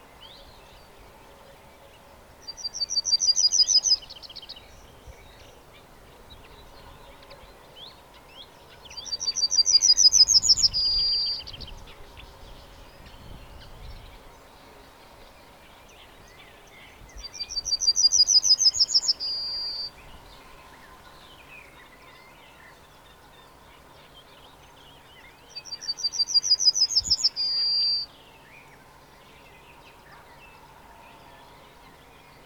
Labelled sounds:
Yellowhammer (Emberiza citrinella)
- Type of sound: song